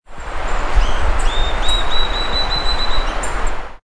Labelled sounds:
Barred Becard (Pachyramphus versicolor)
- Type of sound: song?
- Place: Rocotal, Manu Road, Cusco, Peru
- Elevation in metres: 2350
- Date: 2010-07-31 12:10